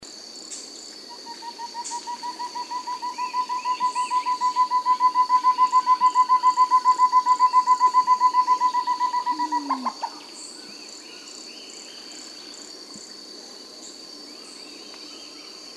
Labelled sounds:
Short-tailed Antthrush (Chamaeza campanisona)
- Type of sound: song
- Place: Intervales State Park. Carmo road, Brazil
- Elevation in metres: 900
- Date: 2003-02-12 06:43
- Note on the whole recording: submontane forest